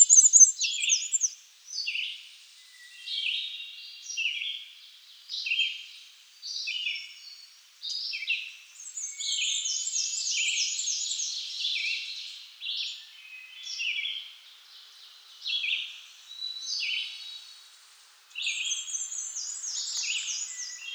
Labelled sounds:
Red-eyed Vireo (Vireo olivaceus)
- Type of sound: song